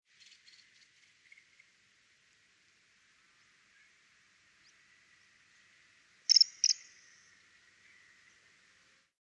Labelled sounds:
Common Kingfisher (Alcedo atthis)
- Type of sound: call
- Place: Uitkerkse polders, West-Vlaanderen, Belgium
- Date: 2007-09-23 08:40